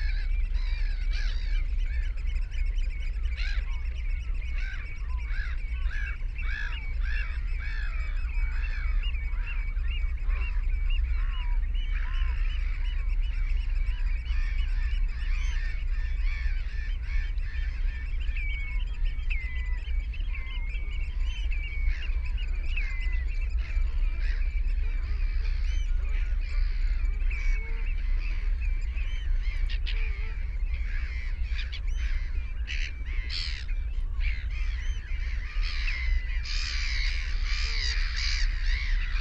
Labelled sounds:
Black-headed Gull (Chroicocephalus ridibundus)